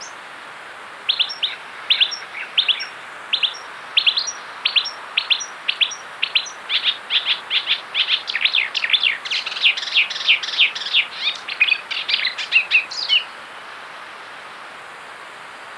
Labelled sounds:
Marsh Warbler (Acrocephalus palustris)
- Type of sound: song